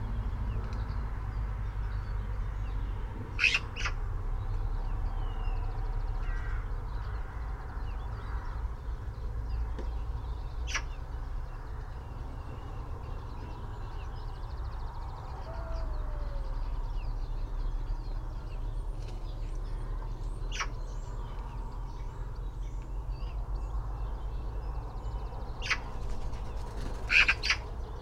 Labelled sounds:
Eurasian Magpie (Pica pica)
- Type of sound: call